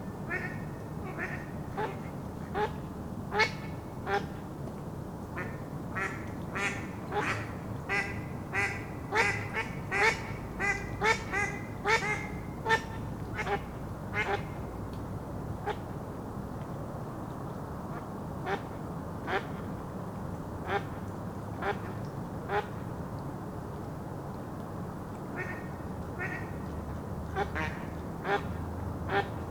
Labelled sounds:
Mallard (Anas platyrhynchos)
- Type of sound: autumn call